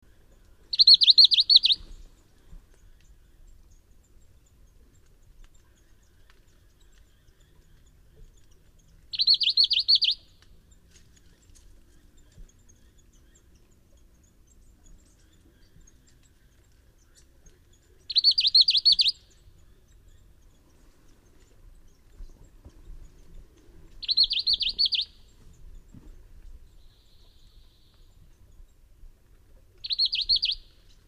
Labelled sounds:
Rufous-throated Wren-Babbler (Spelaeornis caudatus)
- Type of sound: song
- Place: Loleygaon, West Bengal, India
- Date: 2006-01-19